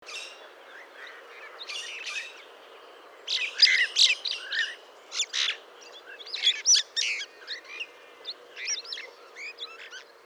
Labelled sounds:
Common Myna (Acridotheres tristis)
- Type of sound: song
- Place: Whangaparaoa, Auckland, Auckland, New Zealand
- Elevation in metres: 10
- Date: 2013-10-02 08:00